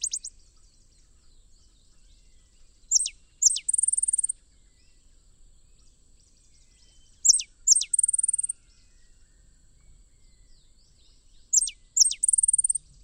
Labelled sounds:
Black-chested Sparrow (Peucaea humeralis)
- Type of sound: song